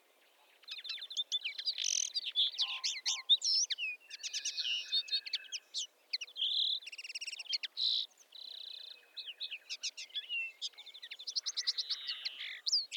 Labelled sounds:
Common Linnet (Linaria cannabina)
- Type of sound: song
- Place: Hässlö, Västerås, Sweden
- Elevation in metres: 10
- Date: 2015-05-16 04:41
- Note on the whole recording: Song from the top of a tree in a field. Wind noise has been filtered